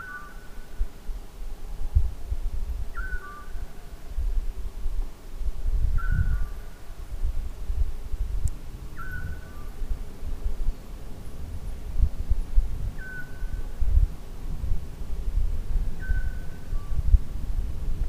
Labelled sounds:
Eurasian Scops Owl (Otus scops)
- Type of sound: song